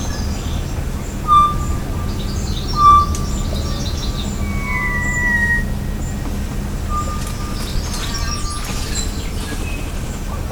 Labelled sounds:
North Island Kokako (Callaeas wilsoni)
- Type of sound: call, song
- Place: Whangaparaoa, Auckland, Auckland, New Zealand
- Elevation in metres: 50
- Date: 2017-01-06 13:30